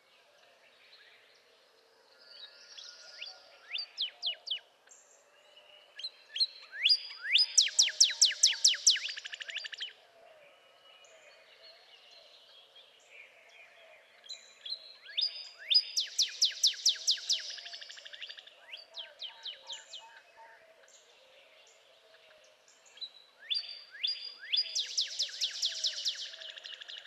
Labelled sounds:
Northern Cardinal (Cardinalis cardinalis)
- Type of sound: song